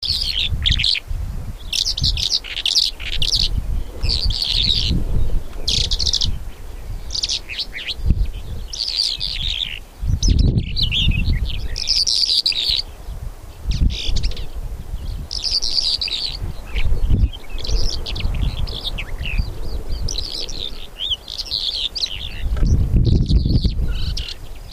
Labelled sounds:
Bimaculated Lark (Melanocorypha bimaculata)
- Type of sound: song
- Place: Erçek, Van Merkez, Van Province, Turkey
- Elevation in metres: 1800
- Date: 2013-06-24 17:00
- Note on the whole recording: bird singing from a clod of dirt in a ploughed field